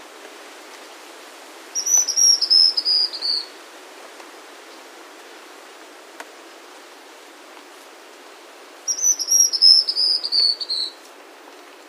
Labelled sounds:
Squamate Antbird (Myrmoderus squamosus)
- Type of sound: song
- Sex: male
- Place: Parque do Zizo, Sao Paulo State, Brazil
- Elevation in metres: 700
- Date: 2016-09-06 10:20